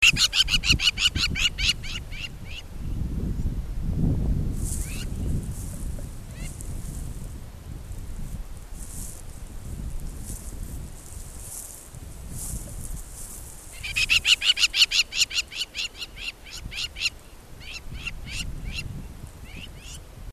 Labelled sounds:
Crowned Lapwing (Vanellus coronatus)
- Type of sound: alarm call
- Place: Lazy J Ranch, Lusaka, Zambia
- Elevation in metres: 1311
- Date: 2011-07-11